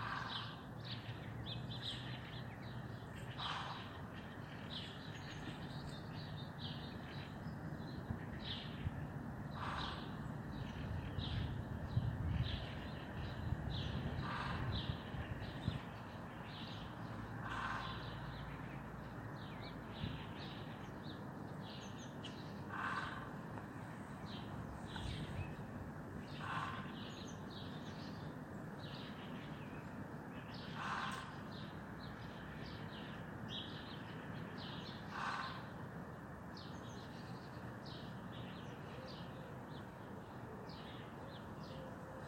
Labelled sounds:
Great Spotted Woodpecker (Dendrocopos major)
- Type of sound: drumming